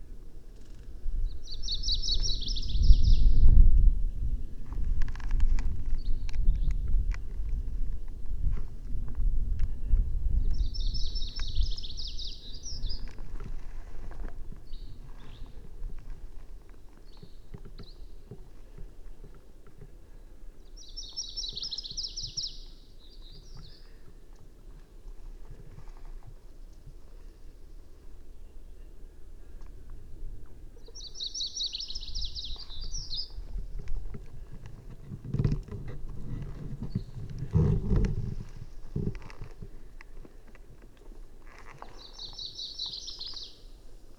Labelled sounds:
Virginia's Warbler (Leiothlypis virginiae)
- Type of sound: song